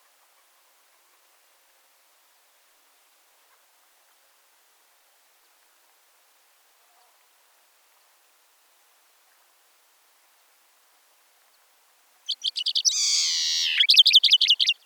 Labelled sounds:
Puna Pipit (Anthus brevirostris)
- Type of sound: song